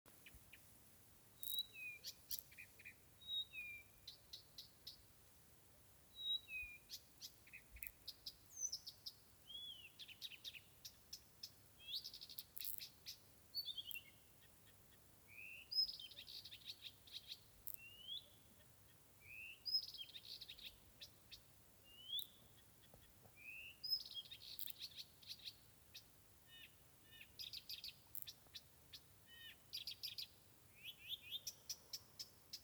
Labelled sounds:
Blyth's Reed Warbler (Acrocephalus dumetorum)
- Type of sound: song
- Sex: male
- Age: adult
- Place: Gmina Szudziałowo (near Ostrówek), Powiat sokólski, Podlaskie, Poland
- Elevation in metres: 170
- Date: 2020-07-09 22:00